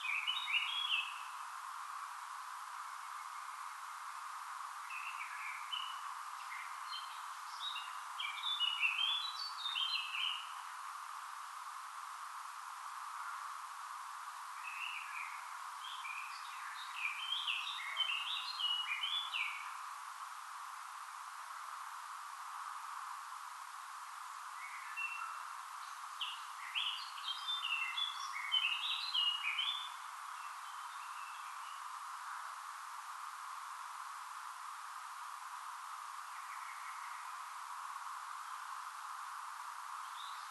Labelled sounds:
Eurasian Blackcap (Sylvia atricapilla)
- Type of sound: song